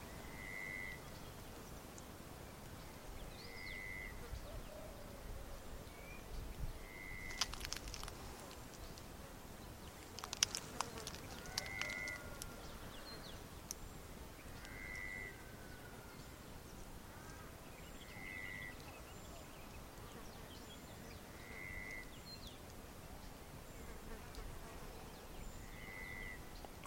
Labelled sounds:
Brubru (Nilaus afer)
- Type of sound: song
- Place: Xanadu Farm, Lusaka, Zambia
- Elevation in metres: 1300
- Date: 2014-11-11 17:00